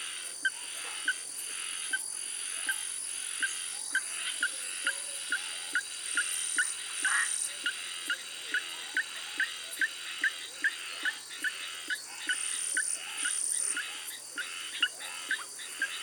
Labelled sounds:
Paint-billed Crake (Neocrex erythrops)
- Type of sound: song